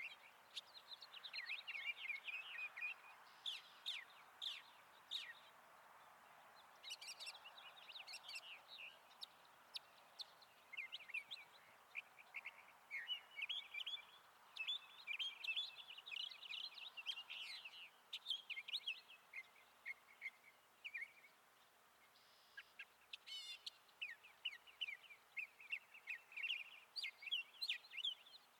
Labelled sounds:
Northern Mockingbird (Mimus polyglottos)
- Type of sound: song